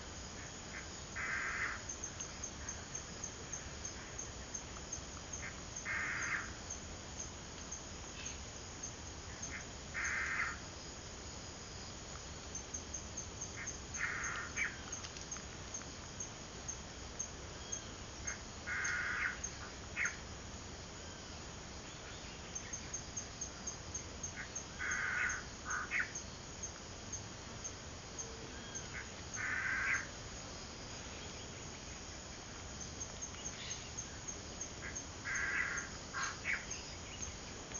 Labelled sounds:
Mato Grosso Antbird (Cercomacra melanaria)
- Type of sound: call